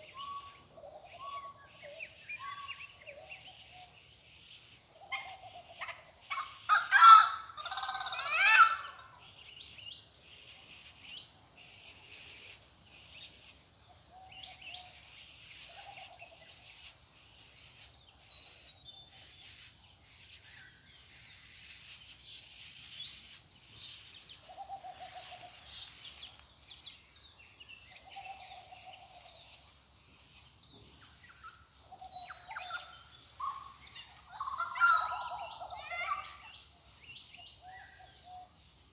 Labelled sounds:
Orange-footed Scrubfowl (Megapodius reinwardt)